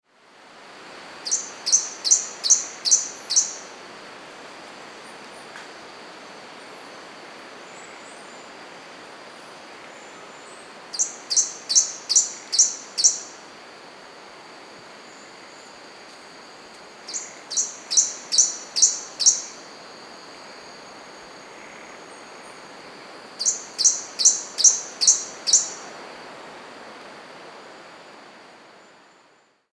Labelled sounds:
Brown Violetear (Colibri delphinae)
- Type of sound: song
- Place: Mont Itoupé, French Guiana
- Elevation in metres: 750
- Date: 2010-10-05
- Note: a very rare bird in French Guiana, found presently in 4 locations above 500 metres only